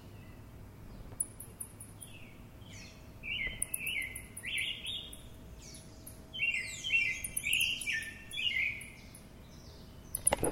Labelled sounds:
Black-billed Thrush (Turdus ignobilis)
- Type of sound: dawn song